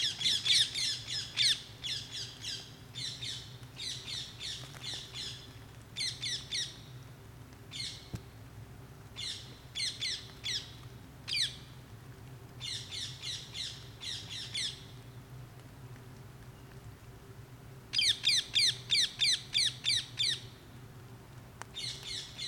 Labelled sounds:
Rose-ringed Parakeet (Psittacula krameri)